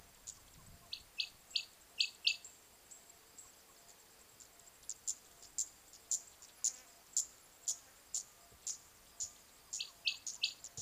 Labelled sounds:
Harlequin Quail (Coturnix delegorguei)
- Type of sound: song
- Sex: male
- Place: Belobaka (near Amparihimahitsy), Mahajanga II, Boeny, Madagascar
- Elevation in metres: 10
- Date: 2024-02-19 06:30